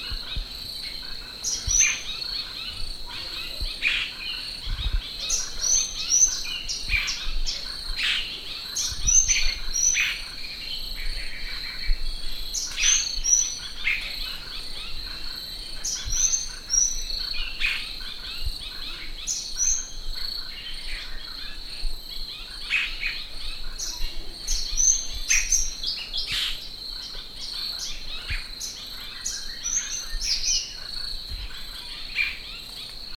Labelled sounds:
Grey-headed Greenbul (Phyllastrephus poliocephalus)
- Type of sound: call